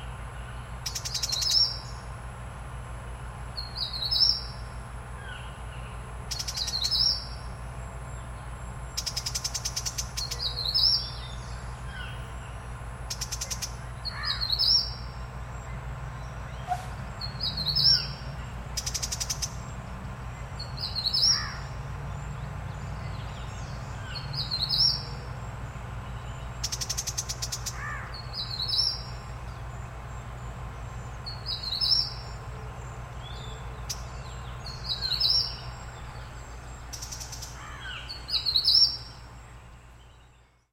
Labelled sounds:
Isthmian Wren (Cantorchilus elutus)